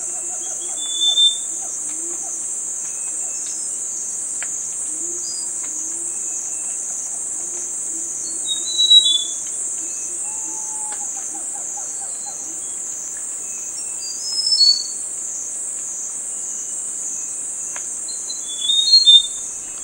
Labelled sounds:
Mountain Tailorbird (Phyllergates cucullatus)
- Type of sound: call
- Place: Genting Highlands, Bentong, Selangor, Malaysia
- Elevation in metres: 1700
- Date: 2013-09-13 09:30